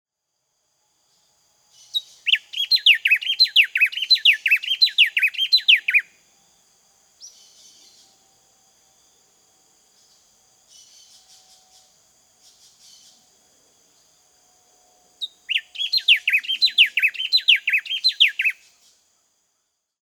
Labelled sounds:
Buff-breasted Wren (Cantorchilus leucotis)
- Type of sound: duet, song
- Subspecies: albipectus
- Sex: female, male
- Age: adult
- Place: Iranduba, Amazonas, Brazil
- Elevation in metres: 30
- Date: 2021-02-21 08:30
- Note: Not so much modification on recording, only slight lowering of the song, as it was a little bit clipped. Was in a dense tangle in the upper levels of a várzea border. The couple was rising higher and higher in the tangles, but no high stress behaviors